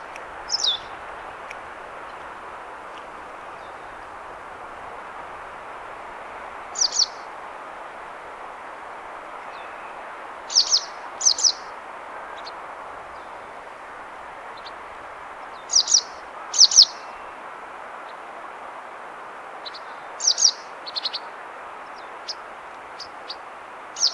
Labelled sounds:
White Wagtail (Motacilla alba)